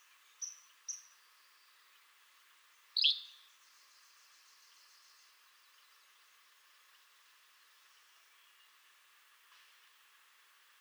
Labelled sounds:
Yellow-bellied Flycatcher (Empidonax flaviventris)
- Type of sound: song